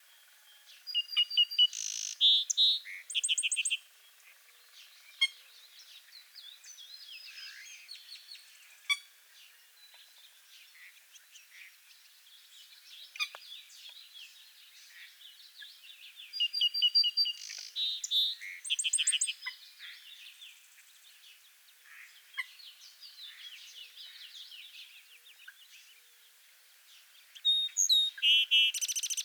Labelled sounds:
Song Sparrow (Melospiza melodia)
- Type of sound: song
- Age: adult
- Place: Tláhuac (near Ciudad de México), Ciudad de México, Mexico
- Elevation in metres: 2200
- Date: 2020-07-12 07:30